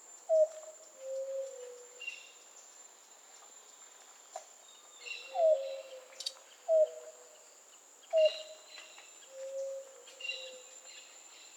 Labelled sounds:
Amazonian Antpitta (Hylopezus berlepschi)
- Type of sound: song